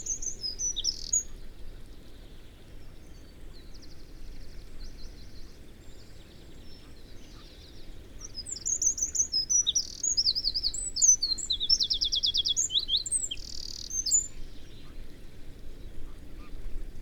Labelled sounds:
Eurasian Wren (Troglodytes troglodytes)
- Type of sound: song
- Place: Argyll and Bute, Scotland, United Kingdom
- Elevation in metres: 30
- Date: 2018-05-22 06:40